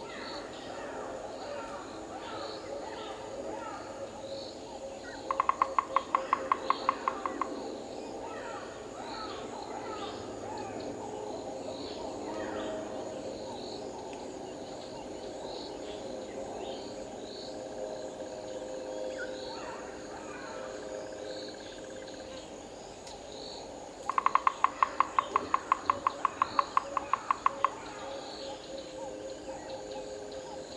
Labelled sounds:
Bearded Woodpecker (Chloropicus namaquus)
- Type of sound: drumming